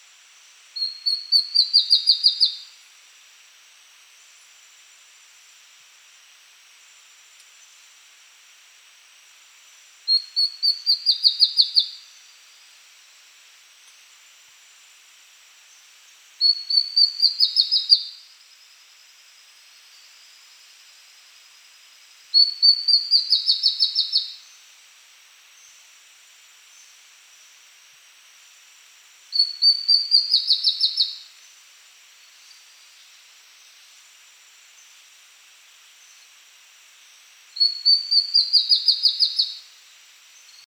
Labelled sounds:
Dull-mantled Antbird (Sipia laemosticta)
- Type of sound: song